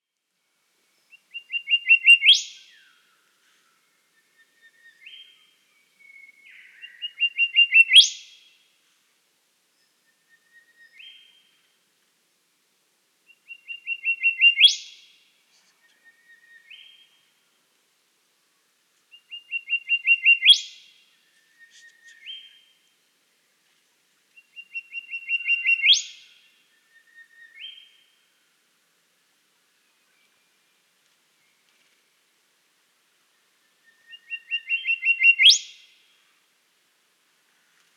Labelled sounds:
Western Whistler (Pachycephala fuliginosa)
- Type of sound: song
- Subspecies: occidentalis
- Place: Congelin Dam, Dryandra Woodland, Western Australia, Australia
- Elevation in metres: 280
- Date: 2017-07-25 07:30
- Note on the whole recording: A long series of two birds singing, with a few calls towards the end of the cut